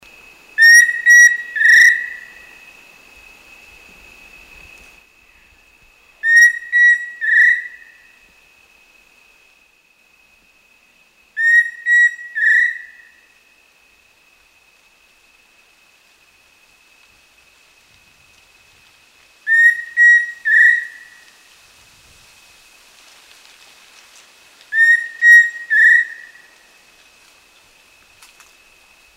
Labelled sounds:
Pheasant Cuckoo (Dromococcyx phasianellus)
- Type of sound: song
- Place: Tikal National Park, Peten, Guatemala
- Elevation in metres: 240
- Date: 2013-03-10 15:00
- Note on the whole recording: Close bird in primary forest at the edge of the lost world complex after playback of XC126037